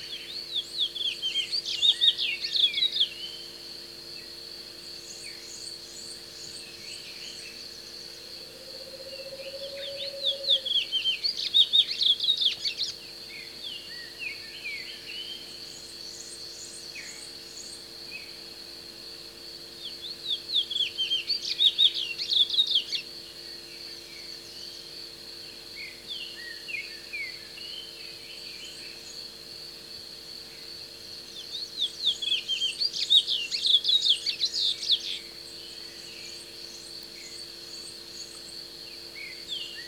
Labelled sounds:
Chestnut-bellied Seed Finch (Sporophila angolensis)
- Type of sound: song